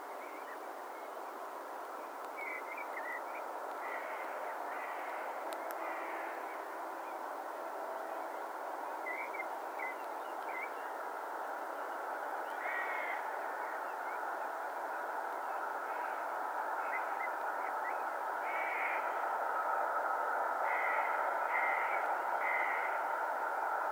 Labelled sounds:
Carrion Crow (Corvus corone)
- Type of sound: call